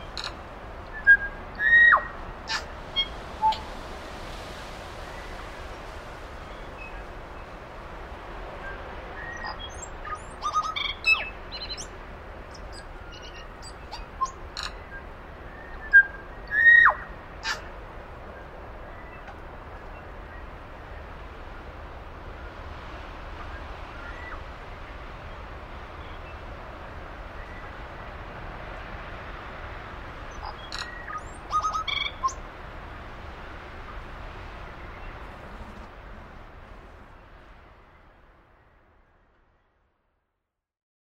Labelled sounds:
Tui (Prosthemadera novaeseelandiae)
- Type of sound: song